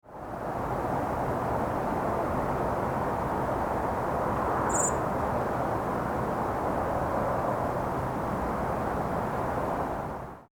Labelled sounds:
Common Blackbird (Turdus merula)
- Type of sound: flight call, nocturnal flight call
- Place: Pihlajamäki, Helsinki, Uusimaa, Finland
- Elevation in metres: 40
- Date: 2018-12-12 05:53